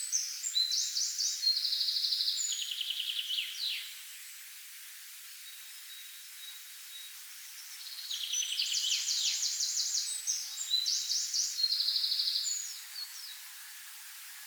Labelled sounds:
Eurasian Wren (Troglodytes troglodytes)
- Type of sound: song